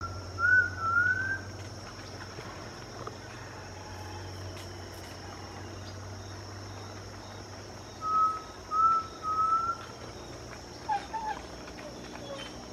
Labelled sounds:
Undulated Tinamou (Crypturellus undulatus)
- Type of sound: song
- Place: V/Rumiyaco Mocoa, Putumayo, Colombia
- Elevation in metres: 600
- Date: 2015-12-08 03:30